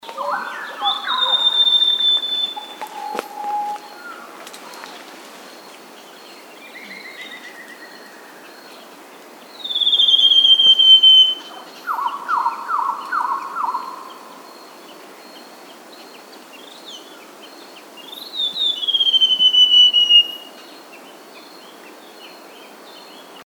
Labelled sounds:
Chestnut-bellied Fantail (Rhipidura hyperythra)
- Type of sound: song
- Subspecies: castaneothorax
- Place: Varirata National Park, National Capital District, Papua New Guinea
- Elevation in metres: 750
- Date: 2007-06-30 07:25